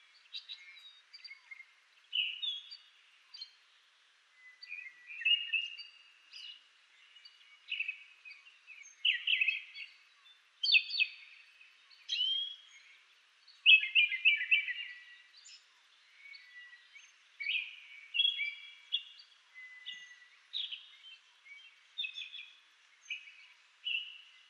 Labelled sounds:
Black Thrush (Turdus infuscatus)
- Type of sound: song